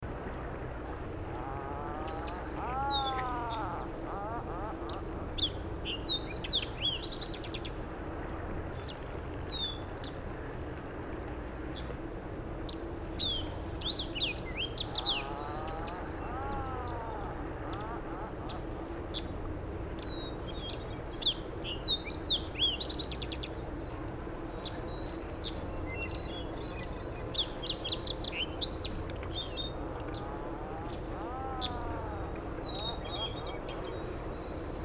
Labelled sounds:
Horned Puffin (Fratercula corniculata)
- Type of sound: call
- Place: Fort Abercrombie State Historic Park, Kodiak Island, Alaska, United States
- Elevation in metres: 20
- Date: 2013-06-17 09:00
- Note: natural vocalization; calls from one of three distant birds perched on the water well offshore